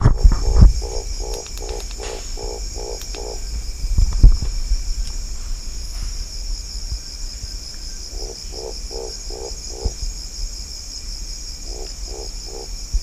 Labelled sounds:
Australian Boobook (Ninox boobook)
- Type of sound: song
- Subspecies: cinnamomina
- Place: Babar, inland from Tepa, Maluku, Indonesia
- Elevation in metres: 50
- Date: 2009-08-17 20:30